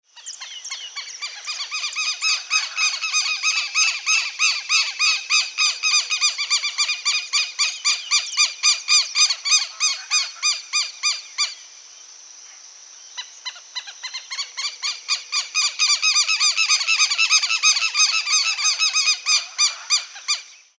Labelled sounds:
Southern Lapwing (Vanellus chilensis)
- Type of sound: song
- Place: Reserva El Bagual, Formosa, Argentina